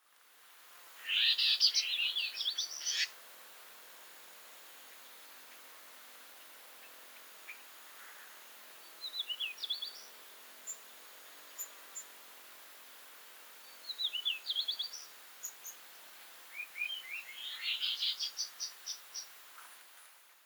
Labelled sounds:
Chestnut-capped Babbler (Timalia pileata)
- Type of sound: call
- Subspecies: smithi
- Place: Phou Khoun, Luang Prabang, Laos
- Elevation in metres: 1500
- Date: 2022-10-08 08:30